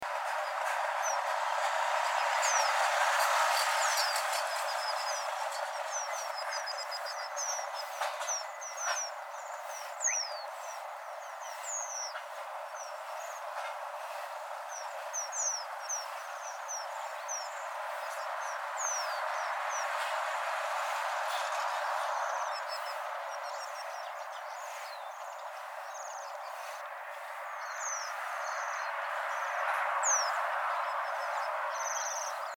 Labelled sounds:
White-crowned Penduline Tit (Remiz coronatus)
- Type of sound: call
- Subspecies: stoliczkae
- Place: Dalanzadgad, Umnugovi, Mongolia
- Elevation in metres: 1500
- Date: 2013-05-10 08:10
- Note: A small flock of birds were found in the park in the town centre - presumably migrants heading north